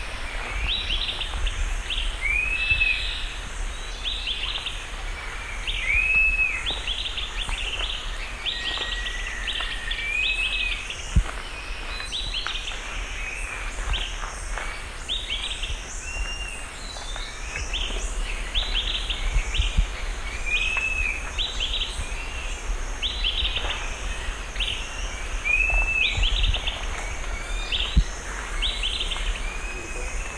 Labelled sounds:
Sooty-headed Tyrannulet (Phyllomyias griseiceps)
- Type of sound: call?
- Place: Rio Grande, Sierra de Imataca, Bolivar, Venezuela
- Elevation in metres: 320
- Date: 1994-07-17
- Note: Family group of three birds